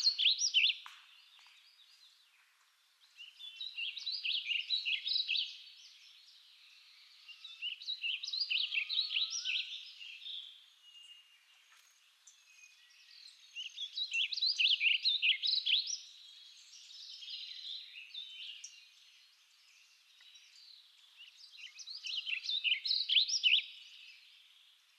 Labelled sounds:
Warbling Vireo (Vireo gilvus)
- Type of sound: song